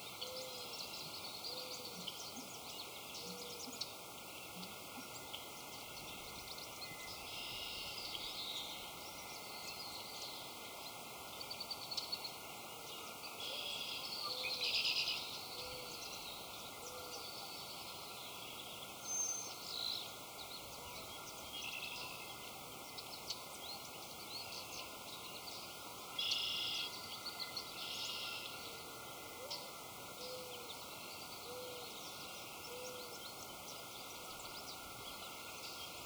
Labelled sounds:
American Bittern (Botaurus lentiginosus)
- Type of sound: song